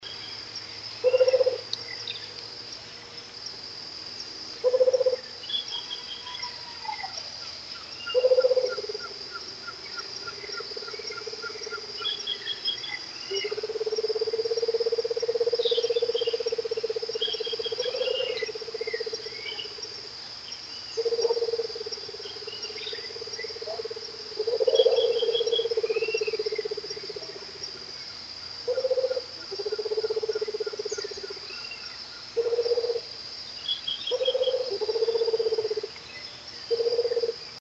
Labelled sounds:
Rufous-capped Motmot (Baryphthengus ruficapillus)
- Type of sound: song
- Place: Fênix/PR, Brazil
- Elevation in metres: 650
- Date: 2006-11-25 17:00